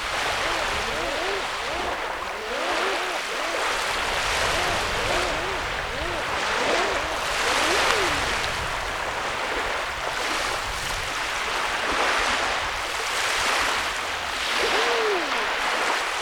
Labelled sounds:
Common Eider (Somateria mollissima)
- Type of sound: song